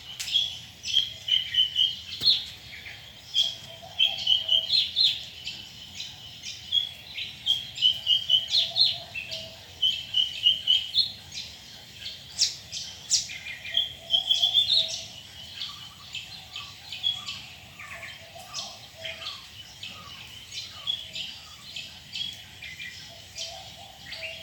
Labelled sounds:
White-throated Honeyeater (Melithreptus albogularis)
- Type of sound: dawn song